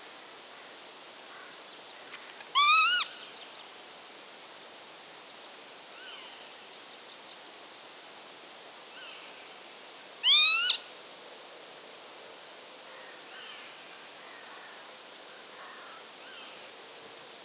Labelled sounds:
Northern Lapwing (Vanellus vanellus)
- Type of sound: alarm call